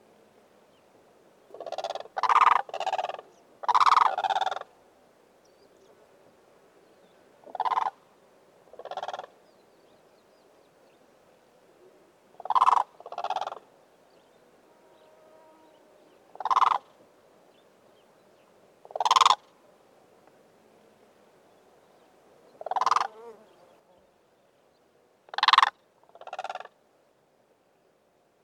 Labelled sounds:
Blue Crane (Grus paradisea)
- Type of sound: call, duet
- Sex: female, male
- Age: adult
- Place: Aberdeen Plain (near Noagashoogte), Western District, Eastern Cape, South Africa
- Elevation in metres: 500
- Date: 2021-03-07 09:30
- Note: A pair of cranes were calling while foraging in short open Karoo plains in late summer